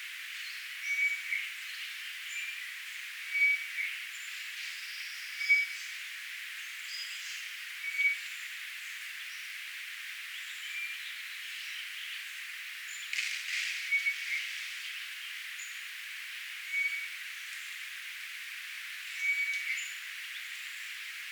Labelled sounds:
Dark Batis (Batis crypta)
- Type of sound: call